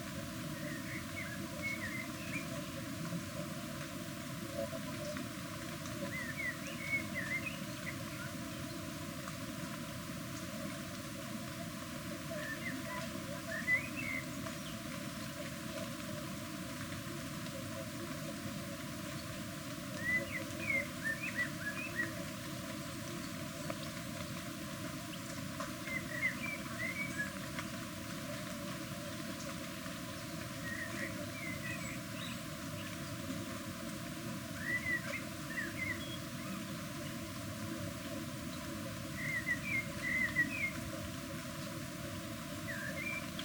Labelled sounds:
Common Blackbird (Turdus merula)